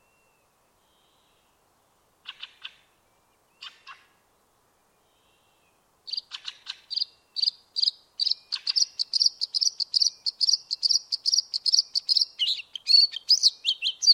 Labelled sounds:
Bluethroat (Luscinia svecica)